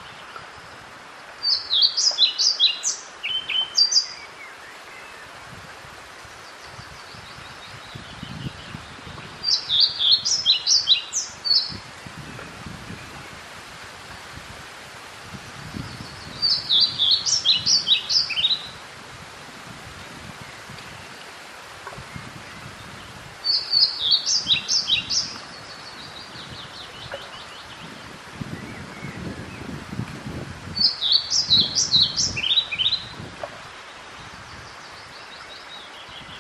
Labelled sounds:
European Pied Flycatcher (Ficedula hypoleuca)
- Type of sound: song